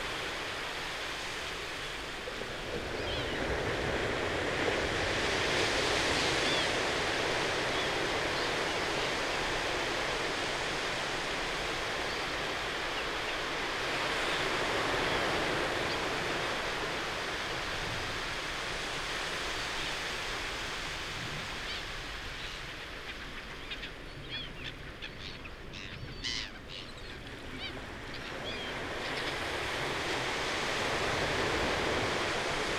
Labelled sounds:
Black-headed Gull (Chroicocephalus ridibundus)
- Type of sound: call